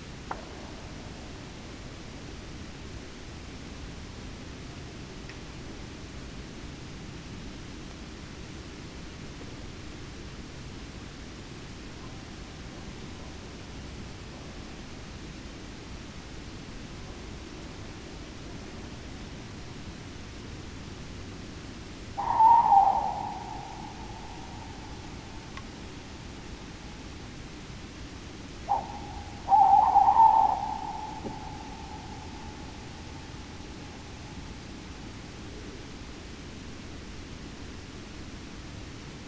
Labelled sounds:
Tawny Owl (Strix aluco)
- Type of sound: song